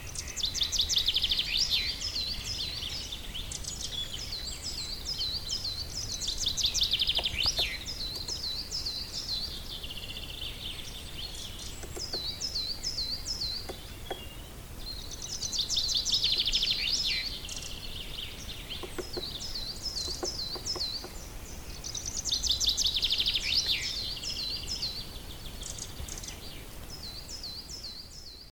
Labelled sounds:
Common Chaffinch (Fringilla coelebs)
- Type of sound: song